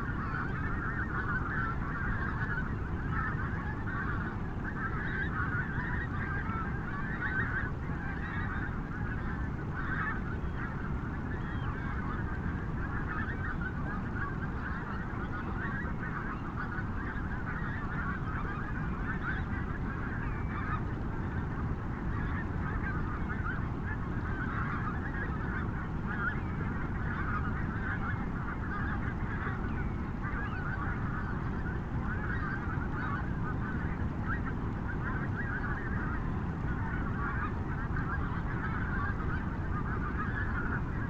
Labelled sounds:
Pink-footed Goose (Anser brachyrhynchus)